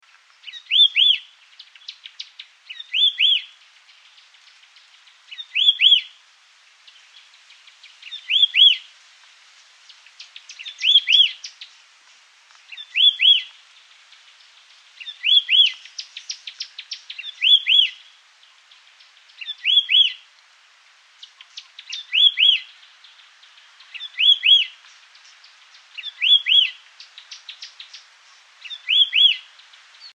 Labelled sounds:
Red-tailed Vanga (Calicalicus madagascariensis)
- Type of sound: call
- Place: Ranomafana National Park, Madagascar
- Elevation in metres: 1100
- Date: 2010-11-14 10:21